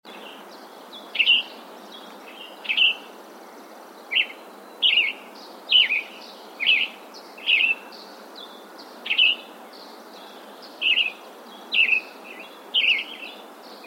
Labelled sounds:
Western Tanager (Piranga ludoviciana)
- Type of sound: dawn song
- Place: Rocky Mountain National Park, CO, United States
- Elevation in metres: 2500
- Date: 2009-07-01